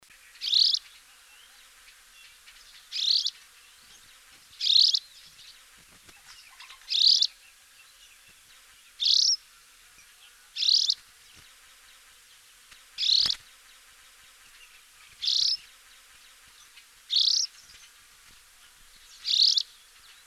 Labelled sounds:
Brimstone Canary (Crithagra sulphurata)
- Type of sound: call
- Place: Namanga Bus Station (near Namanga), Namanga, Kajiado County, Kenya
- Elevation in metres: 1300
- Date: 1999-09-03 11:00
- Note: I originally identified this bird as a White-bellied Canary Crithagra dorsostriata but audio verifying it now at date of upload makes me think that these calls much better fit with Brimstone C. sulphurata. My notebook of that trip (trauma, trauma) was lost back then with luggage